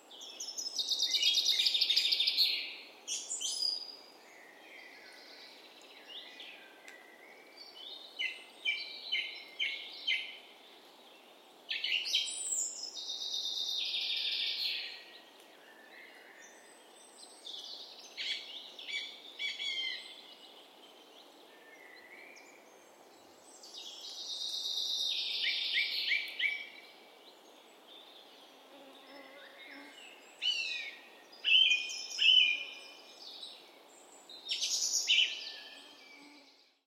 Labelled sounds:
Song Thrush (Turdus philomelos)
- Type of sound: song